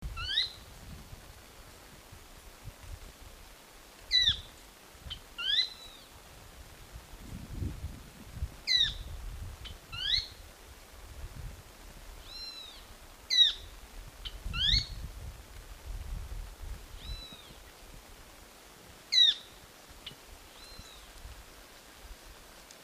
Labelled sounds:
White-lored Spinetail (Synallaxis albilora)
- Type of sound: song
- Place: Pouso Alegre Lodge, Poconé, Mato Grosso, Brazil
- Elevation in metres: 120
- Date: 2018-07-12 09:00